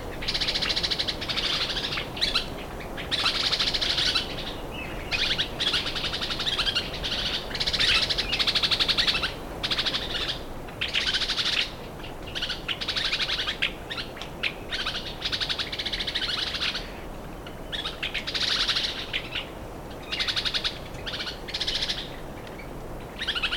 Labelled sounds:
Western Fire-eye (Pyriglena maura)